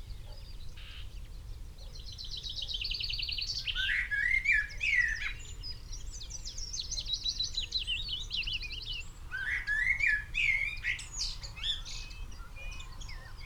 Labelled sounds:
Common Blackbird (Turdus merula)